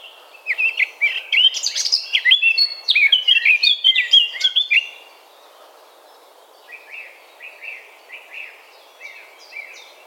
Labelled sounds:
Eurasian Blackcap (Sylvia atricapilla)
- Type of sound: song